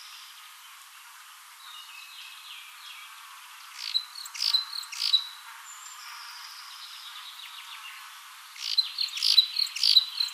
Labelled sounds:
Red Crossbill (Loxia curvirostra)
- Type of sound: song